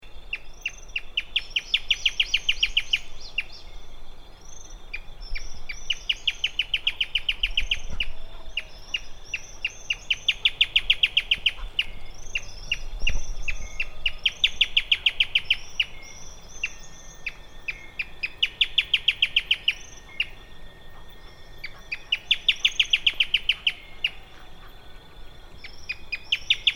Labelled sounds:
Band-tailed Hornero (Furnarius figulus)
- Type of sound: dawn song
- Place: Reserva Ecológica de Guapi Açu (REGUA), RJ, Brazil
- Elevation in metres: 30
- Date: 2014-09-11 05:25